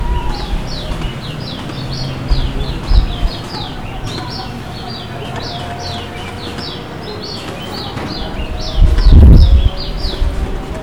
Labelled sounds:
Humblot's Sunbird (Cinnyris humbloti)
- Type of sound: song
- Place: Moroni, Moroni, Grande Comore, Comoros
- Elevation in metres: 10
- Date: 2011-01-03 15:30